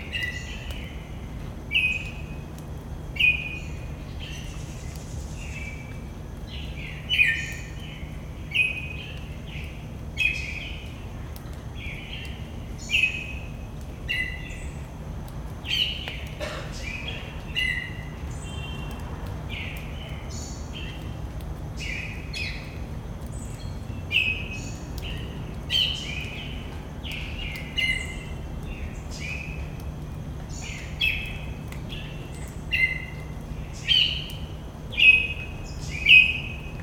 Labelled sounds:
Red-legged Thrush (Turdus plumbeus)
- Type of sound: song